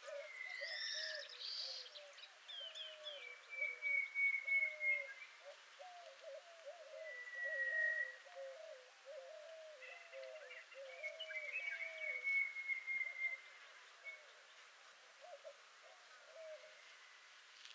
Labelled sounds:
Montezuma Quail (Cyrtonyx montezumae)
- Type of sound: duet
- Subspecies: mearnsi
- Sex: female, male
- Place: Portal, Arizona, United States
- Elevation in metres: 1400
- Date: 2015-06-01 07:26
- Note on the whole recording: functionally, seems like song rather than call, and to be arranged as "duet" or at least as a song and a response; first recording of these individuals